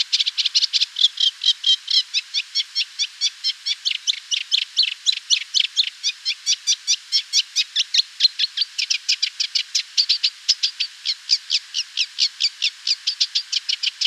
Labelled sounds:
Eurasian Reed Warbler (Acrocephalus scirpaceus)
- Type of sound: song